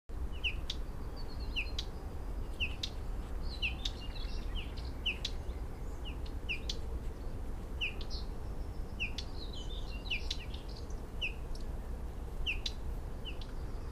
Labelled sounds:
Whinchat (Saxicola rubetra)
- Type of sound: alarm call, call
- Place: Dahme-Spreewald (near Heidesee), Brandenburg, Germany
- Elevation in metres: 30
- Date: 2014-07-14 05:38